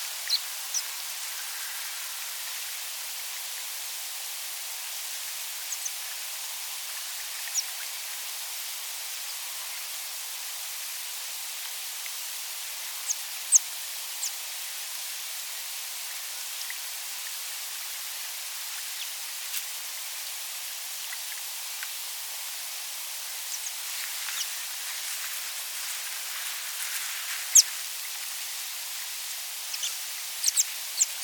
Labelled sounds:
Buff-bellied Pipit (Anthus rubescens)
- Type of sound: flight call
- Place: Fort Collins, Larimer County, Colorado, United States
- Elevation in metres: 1500
- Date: 2015-10-16 08:45
- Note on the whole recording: Small group of pipits frolicking about rocks and sandy shoreline of reservoir, during fall migration. Recording edited for clarity